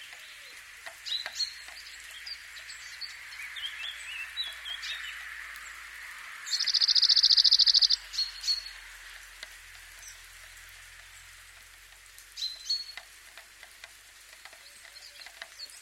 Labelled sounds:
Cirl Bunting (Emberiza cirlus)
- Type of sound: song